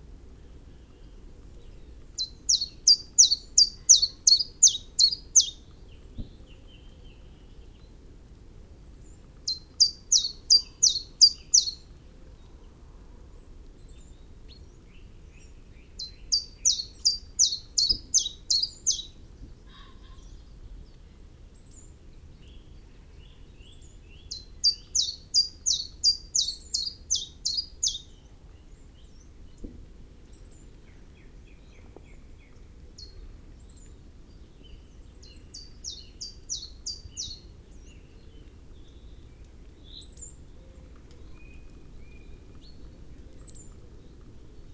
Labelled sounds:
Common Chiffchaff (Phylloscopus collybita)
- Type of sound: song